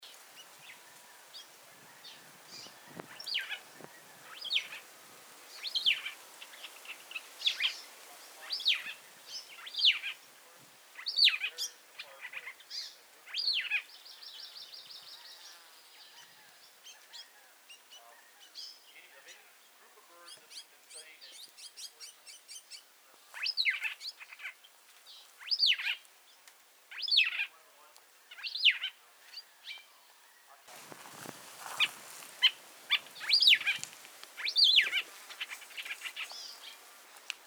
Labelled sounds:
Hawaii Elepaio (Chasiempis sandwichensis)
- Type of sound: call, song
- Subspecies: bryani
- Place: Palila mangagement area, W slope Mauna Kea, Hawai'i (Big Island), Haw, United States
- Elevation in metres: 2000
- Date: 2014-04-11 13:30
- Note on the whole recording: Natural vocalization from a bird about 1m up at base of Mamane in dry, open grass-Mamane habitat